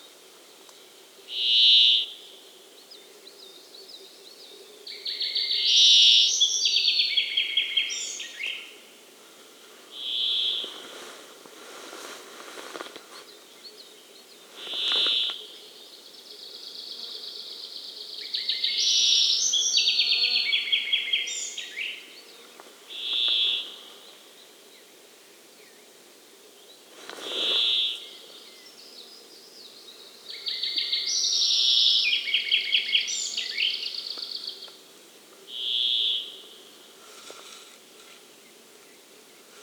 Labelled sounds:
Taiga Flycatcher (Ficedula albicilla)
- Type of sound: song
- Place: Slyudyansky District, Irkutskaya oblast, Russian Federation
- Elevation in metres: 500
- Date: 2019-06-27 05:00